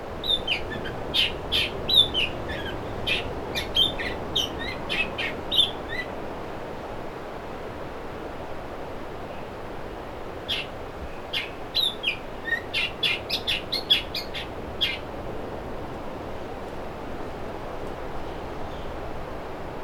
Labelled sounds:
Cook Reed Warbler (Acrocephalus kerearako)
- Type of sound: song